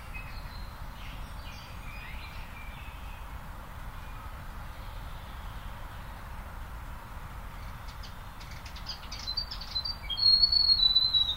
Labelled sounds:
Grey Gerygone (Gerygone igata)